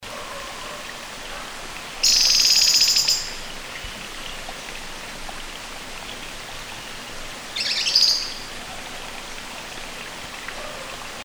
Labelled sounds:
Rufous-breasted Leaftosser (Sclerurus scansor)
- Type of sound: chamado
- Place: Parq. Municipal Morro do Ouro, Apiai-SP, São Paulo, Brazil
- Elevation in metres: 1080
- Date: 2017-03-22 07:15
- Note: remarks:2 indivíduos visualizados; habitat:Mata Atlântica - altitude; recorder:Sony PCM-M10; microphone:Sennheiser ME-066; volume setting:5.; weather:Nublado